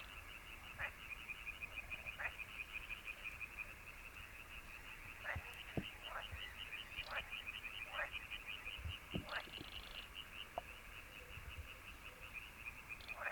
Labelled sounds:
Baillon's Crake (Zapornia pusilla)
- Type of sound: song